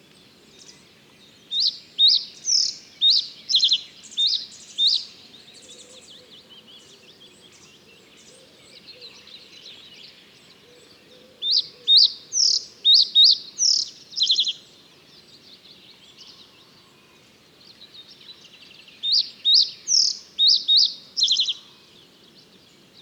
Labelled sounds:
Common Reed Bunting (Emberiza schoeniclus)
- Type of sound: song
- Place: Penderi, Valles pagasts, Latvia
- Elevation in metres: 40
- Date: 2005-07-09 05:30